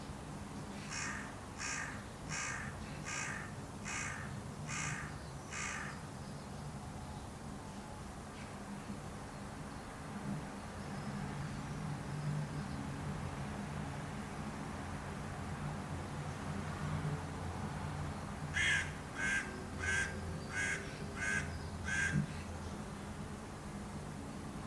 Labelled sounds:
Carrion Crow (Corvus corone)
- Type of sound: call
- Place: Choisy-le-Roi, Val-de-Marne, Île-de-France, France
- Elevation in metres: 40
- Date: 2021-03-26 08:00